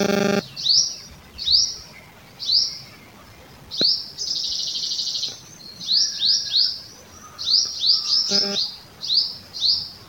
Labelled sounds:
Purple Sunbird (Cinnyris asiaticus)